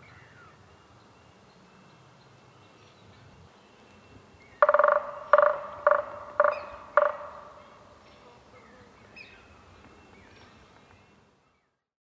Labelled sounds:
Williamson's Sapsucker (Sphyrapicus thyroideus)
- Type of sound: drumming